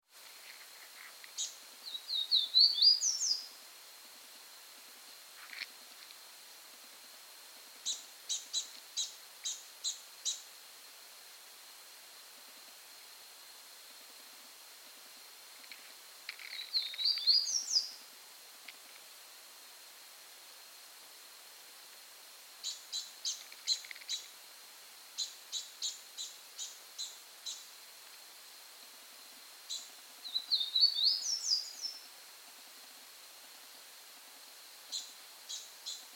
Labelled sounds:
Golden-crowned Warbler (Basileuterus culicivorus)
- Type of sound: song
- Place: Belo Oriente, Minas Gerais, Brazil
- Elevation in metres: 260
- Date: 2014-04-07 09:00